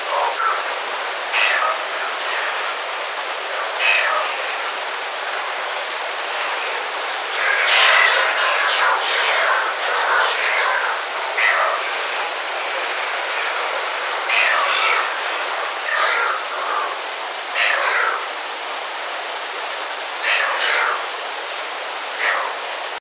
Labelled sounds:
Oilbird (Steatornis caripensis)